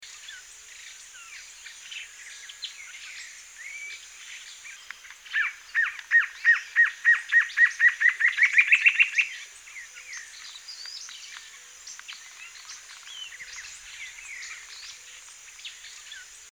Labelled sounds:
Black-crested Antshrike (Sakesphorus canadensis)
- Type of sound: song
- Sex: male
- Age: adult
- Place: PN Virua, Roraima, Brazil
- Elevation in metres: 60
- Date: 2022-01-09 06:28